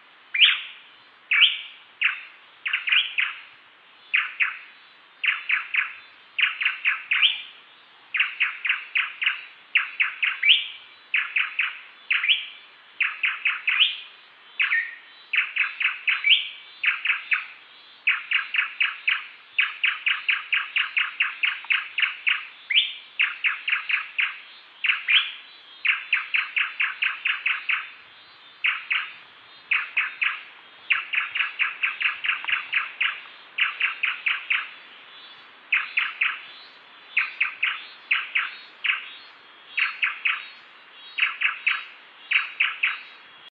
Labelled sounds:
Blue-backed Manakin (Chiroxiphia pareola)
- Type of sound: call